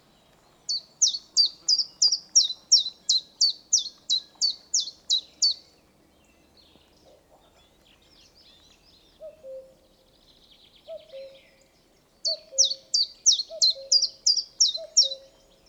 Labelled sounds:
Common Chiffchaff (Phylloscopus collybita)
- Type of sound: song
- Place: Chía, Huesca, Aragón, Spain
- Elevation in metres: 1600
- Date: 2015-04-03 10:00